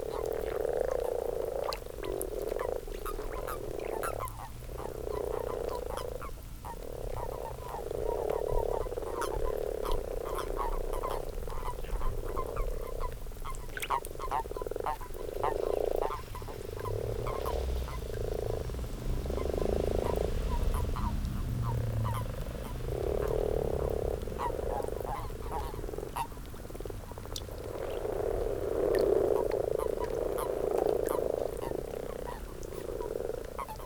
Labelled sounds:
Common Frog (Rana temporaria)
- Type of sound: advertisement call